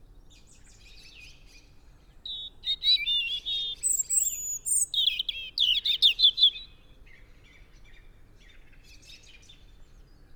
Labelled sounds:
European Robin (Erithacus rubecula)
- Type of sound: song